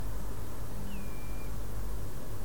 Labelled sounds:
Grey Plover (Pluvialis squatarola)
- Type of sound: flight call, nocturnal flight call
- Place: Great Britain (near Hunmanby), North Yorkshire, England, United Kingdom
- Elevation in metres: 60
- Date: 2021-03-03 22:27